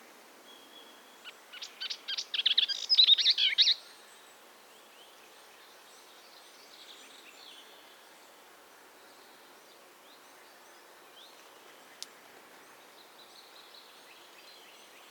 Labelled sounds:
Melodious Warbler (Hippolais polyglotta)
- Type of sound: song
- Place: Arrondissement de Pithiviers (near Courcy-aux-Loges), Loiret, Centre-Val de Loire, France
- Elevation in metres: 140
- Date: 2022-05-27 15:00